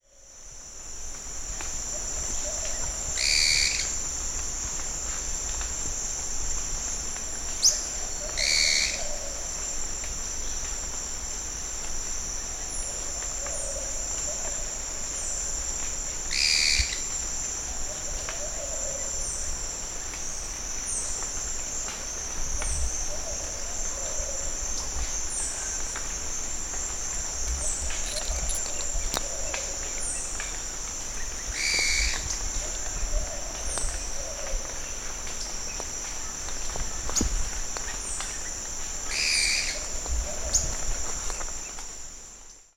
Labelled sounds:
Double-banded Pygmy Tyrant (Lophotriccus vitiosus)
- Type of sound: song
- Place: Presidente Figueiredo, Presidente Figueiredo, Amazonas, Brazil
- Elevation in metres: 110
- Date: 2017-10-16 09:30